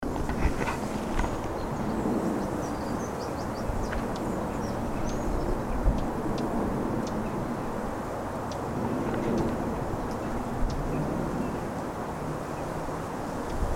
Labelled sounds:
Dusky Warbler (Phylloscopus fuscatus)
- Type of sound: call
- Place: Sint-Niklaas, Oost-Vlaanderen, Vlaanderen, Belgium
- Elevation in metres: 20
- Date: 2015-12-21 08:30